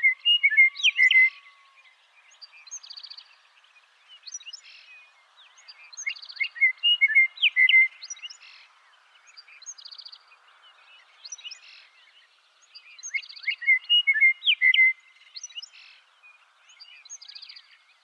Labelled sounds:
Scott's Oriole (Icterus parisorum)
- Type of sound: dawn song